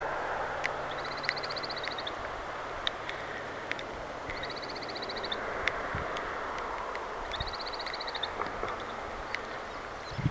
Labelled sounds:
Merida Tapaculo (Scytalopus meridanus)
- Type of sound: song
- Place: Rangel, Mérida, Venezuela
- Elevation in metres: 3300
- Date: 2011-03-10 16:30